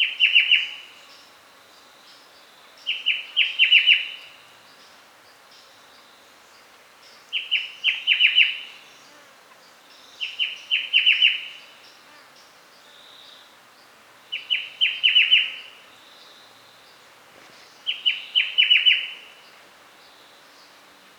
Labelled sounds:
Blyth's Shrike-babbler (Pteruthius aeralatus)
- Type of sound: song